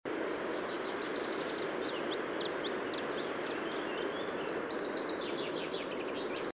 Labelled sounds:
Iberian Chiffchaff (Phylloscopus ibericus)
- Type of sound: song
- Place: Auñamendi (near Orbaizeta), Navarra, Navarra, Spain
- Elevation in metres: 800
- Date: 2016-04-06 10:00
- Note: One phrase of song by mixed singer. Recorded from deep valley. Song is more like Iberian Chiffchaff, but not typical variant. This is probably Iberian or hybrid